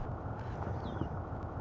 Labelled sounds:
Lapland Longspur (Calcarius lapponicus)
- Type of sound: flight call
- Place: Griffith Park (near Los Angeles), Los Angeles County, California, United States
- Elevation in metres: 300
- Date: 2022-11-13 08:00